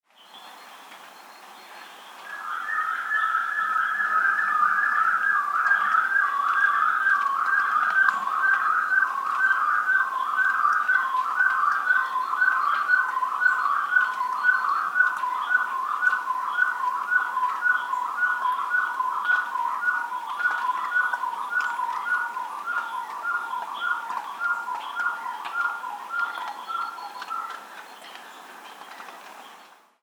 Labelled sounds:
Dark-backed Wood Quail (Odontophorus melanonotus)
- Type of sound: duet, song
- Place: Reserva Las Tangaras, Mindo, Pichincha, Ecuador
- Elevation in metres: 1400
- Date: 2013-12-13 06:47
- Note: Habitat: ridge, primary forest